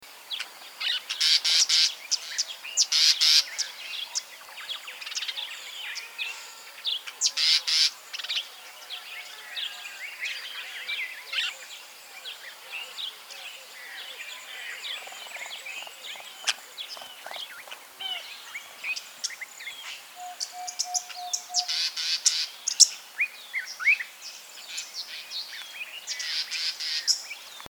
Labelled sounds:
Southern Black Tit (Melaniparus niger)
- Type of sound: call
- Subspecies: niger
- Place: Mkhuze Game Reserve, Kwazulu-Natal, South Africa
- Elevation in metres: 120
- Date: 2019-11-07 05:10